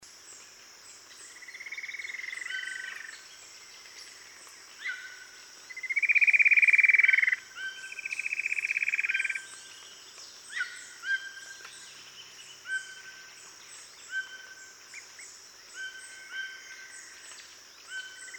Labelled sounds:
Spot-backed Antwren (Herpsilochmus dorsimaculatus)
- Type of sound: call, duet, song
- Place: Manaus. INPA tower on ZF-2, Brazil
- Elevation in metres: 100
- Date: 1998-12-14 07:49
- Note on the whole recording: Terra firme forest. Male closer, female further off. After playback